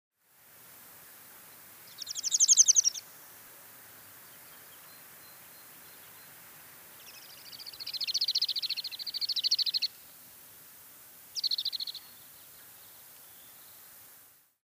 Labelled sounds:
Buff-bellied Pipit (Anthus rubescens)
- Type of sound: call
- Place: Beartooth Pass area, Park County, Wyoming, United States
- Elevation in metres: 3200
- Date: 2015-06-03 06:39
- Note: above treeline in alpine tundra